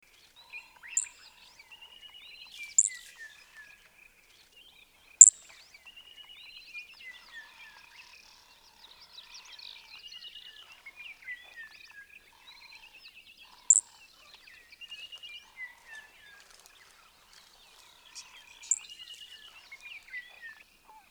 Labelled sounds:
Brown-backed Honeybird (Prodotiscus regulus)
- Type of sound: call
- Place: Dirkiesdorp Road, Mpumalanga, South Africa
- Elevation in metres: 1700
- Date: 2015-09-23 07:10
- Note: calls from a pair of birds chasing each other in a prolonged flight display over a small patch of woodland surrounded by open agricultural land